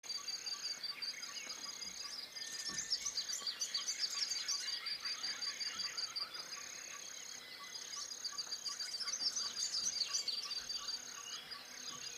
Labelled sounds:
Olive-bellied Sunbird (Cinnyris chloropygius)
- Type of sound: call, song
- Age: adult
- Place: Serra Uige, Angola
- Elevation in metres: 850
- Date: 2019-09-27 07:00
- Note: I am interested in the sunbird-like chirping. unaltered recording in heavily logged primary rainforest